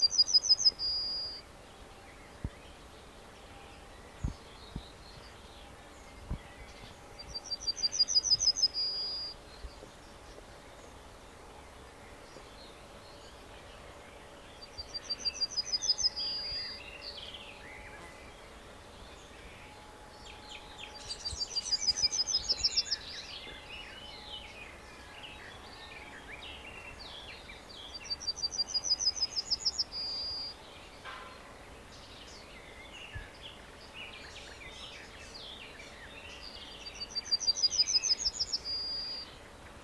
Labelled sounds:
Yellowhammer (Emberiza citrinella)
- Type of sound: song
- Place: Gedser, Kroghage, Denmark
- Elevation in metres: 4
- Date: 2010-06-06 08:37